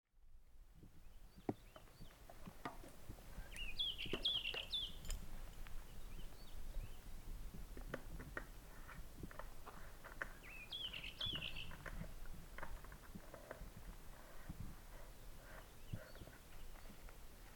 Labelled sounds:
Hume's Wheatear (Oenanthe albonigra)
- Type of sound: song
- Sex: male
- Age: adult
- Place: Wadi near Masafi, Ras al Khaimah, United Arab Emirates
- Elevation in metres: 550
- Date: 2021-12-17 09:00
- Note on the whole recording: Song from one of c10 birds in area; in general birds quite active and much singing on very cool, calm early morning